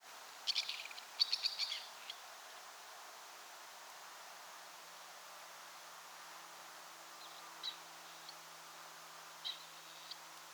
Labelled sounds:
Grey Partridge (Perdix perdix)
- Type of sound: song
- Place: Main-Kinzig-Kreis (near Hanau), Darmstadt, Hessen, Germany
- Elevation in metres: 140
- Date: 2019-02-15 19:00
- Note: high pass filter, from mono recording